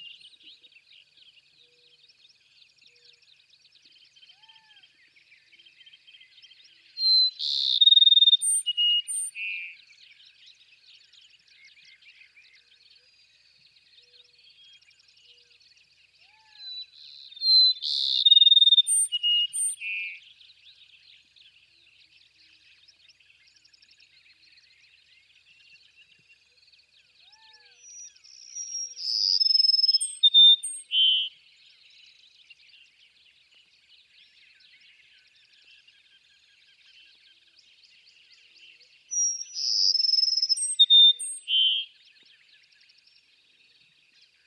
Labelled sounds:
Cassin's Sparrow (Peucaea cassinii)
- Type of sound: dawn song